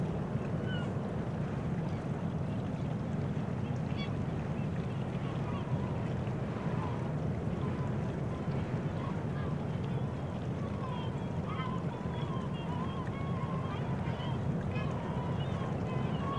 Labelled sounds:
Lesser Black-backed Gull (Larus fuscus)
- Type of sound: nocturnal flight call
- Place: Ballyvoge, Cork, County Cork, Ireland
- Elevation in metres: 50
- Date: 2022-02-27 03:00